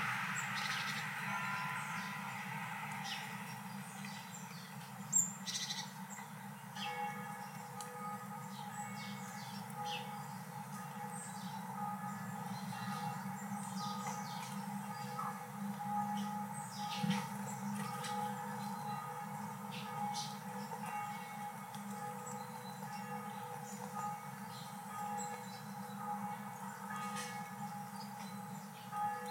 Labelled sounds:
Great Tit (Parus major)